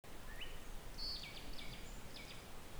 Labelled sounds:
Scrub Blackbird (Dives warczewiczi)
- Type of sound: call, song
- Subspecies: warczewiczi
- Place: Loja, Ecuador
- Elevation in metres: 480
- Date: 2014-04-22 09:30